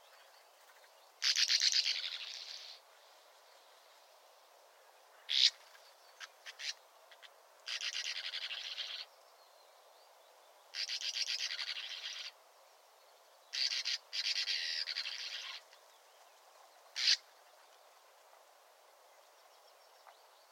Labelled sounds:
Sand Martin (Riparia riparia)